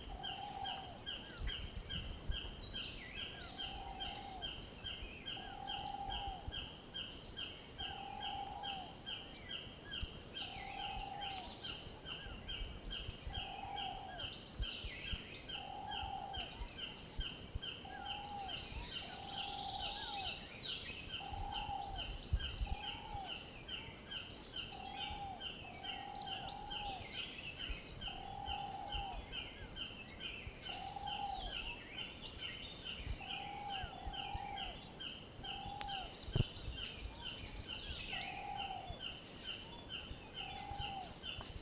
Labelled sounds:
Choco Tapaculo (Scytalopus chocoensis)
- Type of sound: song